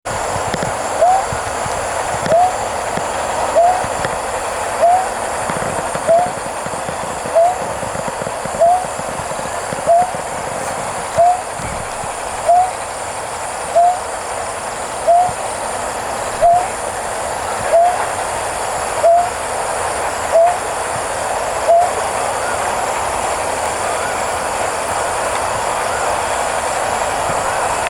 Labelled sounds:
Greater Painted-snipe (Rostratula benghalensis)
- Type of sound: call
- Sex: female
- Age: adult
- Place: Marina East Drive, Singapore
- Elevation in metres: 0
- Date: 2022-01-06 20:00
- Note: There were many greater painted snipe families in the vicinity, but all hidden within an expanse of thick secondary undergrowth and mimosa, next to a few shallow ponds on cleared land. The shallow ponds were created by several weeks of frequent rain. However at nightfall, the GPSs would begin calling, and also venture out into the shallow ponds to forage and feed